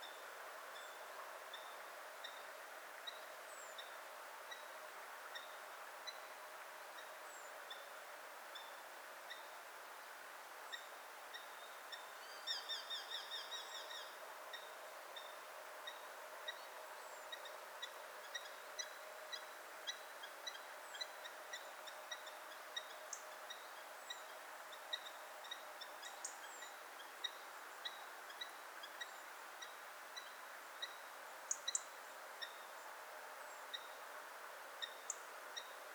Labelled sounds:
Common Kestrel (Falco tinnunculus)
- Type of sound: call